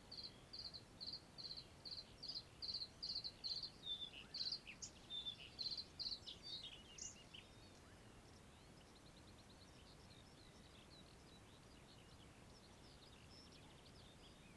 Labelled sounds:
Bluethroat (Luscinia svecica)
- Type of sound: song